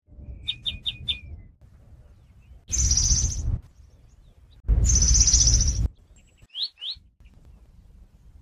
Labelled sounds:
European Greenfinch (Chloris chloris)
- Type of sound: song
- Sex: male
- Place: Camp de Morvedre (near Faura), Valencia, Valencian Community, Spain
- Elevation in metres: 40
- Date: 2013-04-01 12:30